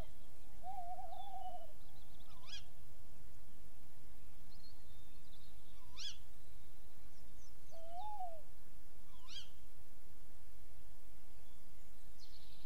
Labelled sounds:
Tawny Owl (Strix aluco)
- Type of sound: call